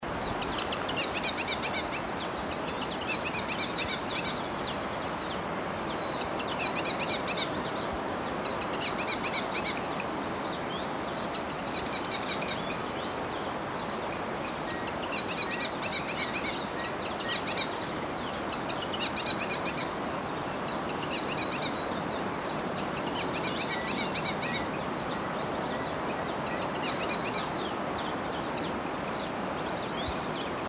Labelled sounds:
Grass-green Tanager (Chlorornis riefferii)
- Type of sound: dawn song
- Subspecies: riefferii
- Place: Zamora-Chinchipe: camp on Ventanilla-Christopher Parson trail, Reserva Tapichalaca, Ecuador
- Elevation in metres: 2400
- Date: 2005-09-16 06:00